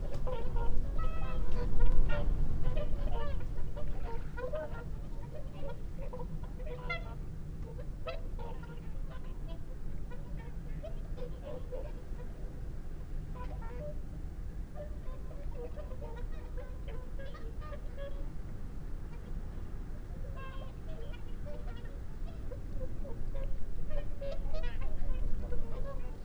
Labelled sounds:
Whooper Swan (Cygnus cygnus)